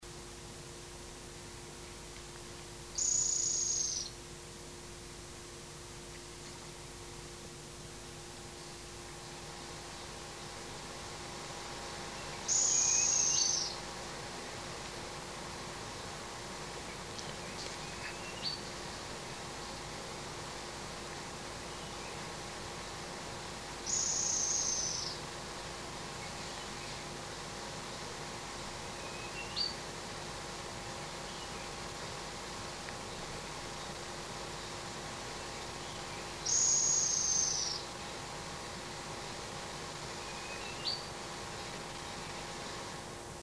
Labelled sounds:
White-sided Flowerpiercer (Diglossa albilatera)
- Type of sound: song
- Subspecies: affinis
- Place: Huánuco: Paty Trail, Peru
- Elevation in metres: 2400
- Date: 1983-08-09